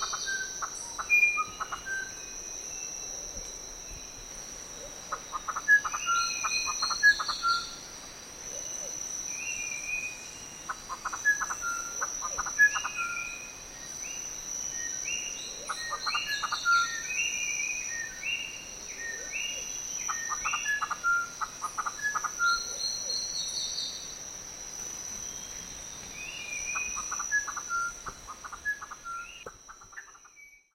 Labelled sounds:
Song Wren (Cyphorhinus phaeocephalus)
- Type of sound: song